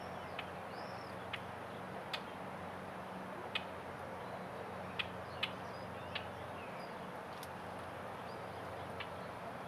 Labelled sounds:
Great Reed Warbler (Acrocephalus arundinaceus)
- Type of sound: call
- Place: Sablons, Isère, Auvergne-Rhône-Alpes, France
- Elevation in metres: 130
- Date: 2022-04-25 10:00